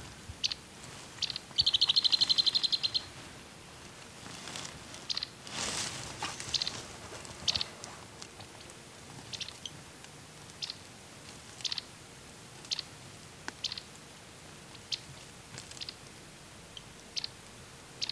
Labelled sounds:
White-throated Tyrannulet (Mecocerculus leucophrys)
- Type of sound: dawn song